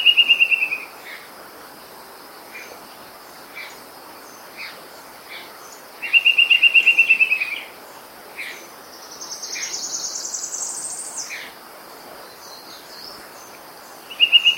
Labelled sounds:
Rufous-backed Antvireo (Dysithamnus xanthopterus)
- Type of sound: song